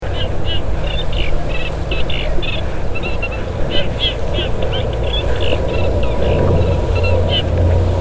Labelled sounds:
Eurasian Reed Warbler (Acrocephalus scirpaceus)
- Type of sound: song
- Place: Vogelplas Starrevaart, Leidschendam, ZH, Netherlands
- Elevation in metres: 0
- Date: 2010-06-05 16:30
- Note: short phrases